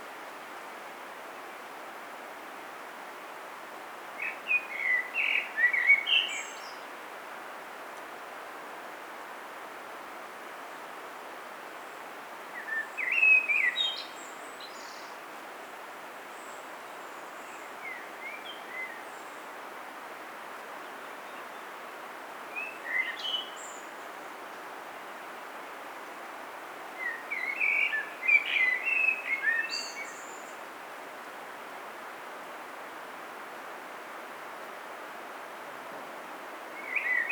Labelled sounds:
Common Blackbird (Turdus merula)
- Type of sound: song